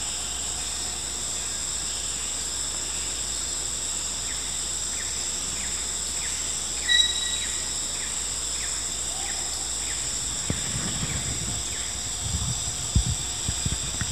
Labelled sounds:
Black-headed Parrot (Pionites melanocephalus)
- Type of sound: call